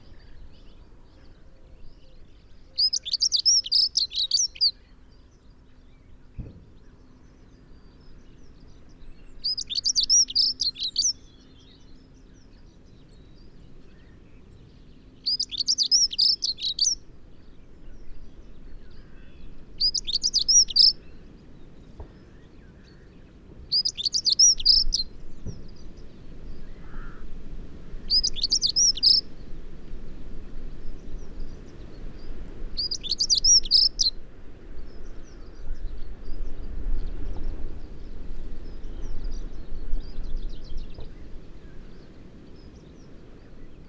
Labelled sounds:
Dunnock (Prunella modularis)
- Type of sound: song
- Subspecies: occidentalis
- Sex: male
- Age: adult
- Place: Ryedale District, (near Weaverthorpe), North Yorkshire, England, United Kingdom
- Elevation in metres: 90
- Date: 2021-02-20 08:01
- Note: Dunnock song ... dpa 4060s in parabolic on tripod to MixPre3 ... not edited ... background noise